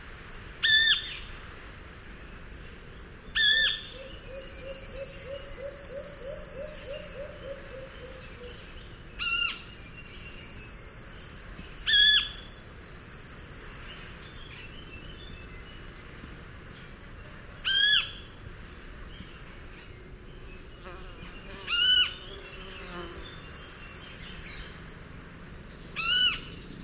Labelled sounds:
Banda Sea Pitta (Pitta vigorsii)
- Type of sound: call
- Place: Kai Kecil, Indonesia
- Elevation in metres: 10
- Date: 2017-08-15 08:30